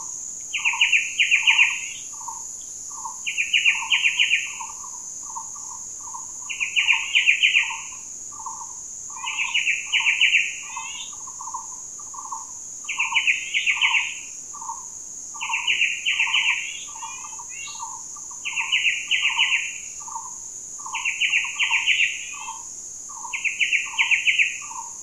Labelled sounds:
Blyth's Shrike-babbler (Pteruthius aeralatus)
- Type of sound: song
- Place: Doi Phu Kha National Park (near Tambon Phu Kha), Amphoe Pua, Chang Wat Nan, Thailand
- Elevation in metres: 1200
- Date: 2021-02-21 15:00